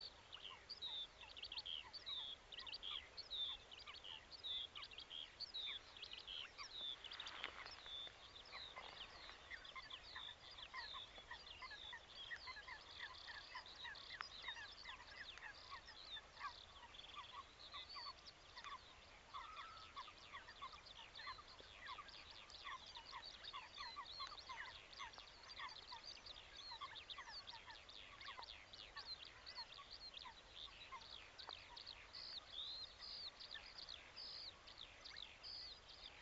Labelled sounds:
Eurasian Coot (Fulica atra)
- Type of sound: call
- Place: Poretskiy rayon, Chuvashia, Russian Federation
- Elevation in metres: 80
- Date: 2013-04-21 05:00